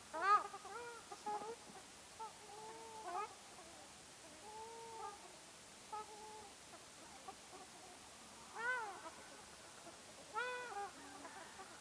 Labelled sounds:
Ruddy Shelduck (Tadorna ferruginea)
- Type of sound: call